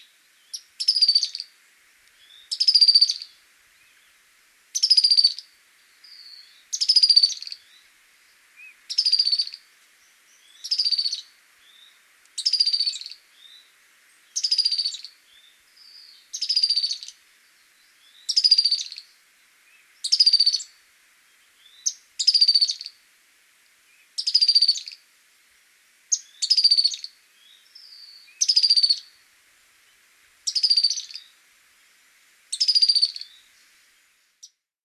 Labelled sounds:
Marcapata Spinetail (Cranioleuca marcapatae)
- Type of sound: song